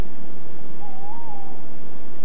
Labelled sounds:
Tawny Owl (Strix aluco)
- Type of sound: song
- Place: Beaumont-lès-Valence, Drôme, Auvergne-Rhône-Alpes, France
- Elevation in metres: 150
- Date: 2020-04-03 01:59